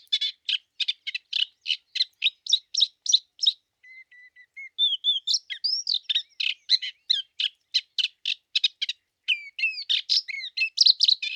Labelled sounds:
Moustached Warbler (Acrocephalus melanopogon)
- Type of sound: song